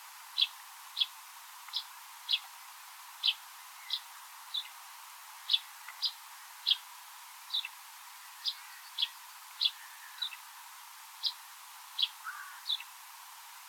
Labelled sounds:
Eurasian Tree Sparrow (Passer montanus)